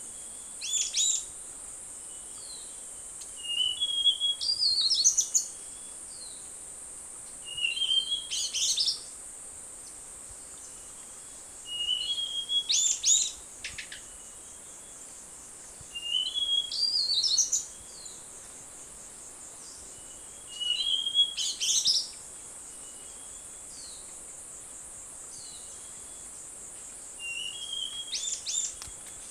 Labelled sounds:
Large Niltava (Niltava grandis)
- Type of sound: song
- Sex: male
- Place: Upper Border Police Checkpoint, Doi Lang, Thailand
- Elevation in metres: 2000
- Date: 2014-02-27 10:30
- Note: One male a few m up in small tree, in primary forest on western ridge on Burmese border at 2000m. Alarm song due to my presence